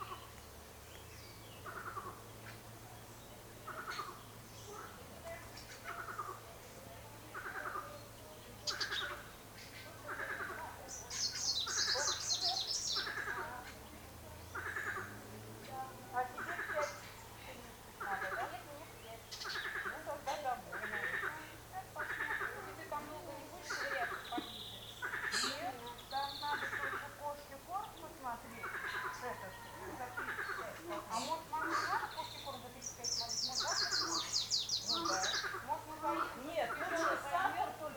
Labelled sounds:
Greenish Warbler (Phylloscopus trochiloides)
- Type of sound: song